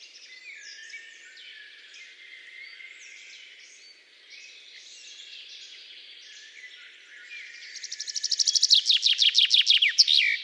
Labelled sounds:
Common Chaffinch (Fringilla coelebs)
- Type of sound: song
- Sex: male
- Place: Bialowieza primeval forest, Poland